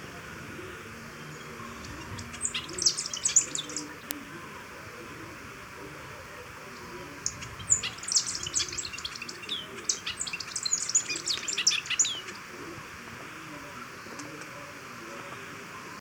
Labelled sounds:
Golden-rumped Euphonia (Chlorophonia cyanocephala)
- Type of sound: song